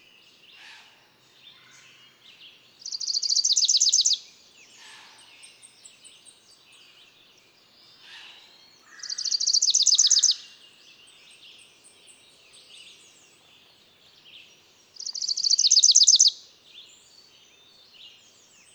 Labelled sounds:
Cerulean Warbler (Setophaga cerulea)